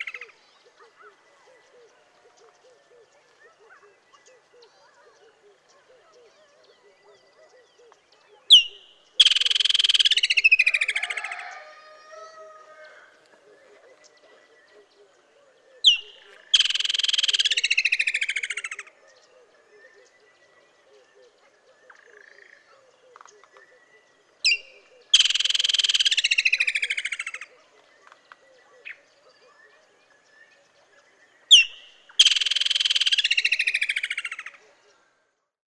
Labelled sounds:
Woodland Kingfisher (Halcyon senegalensis)
- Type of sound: song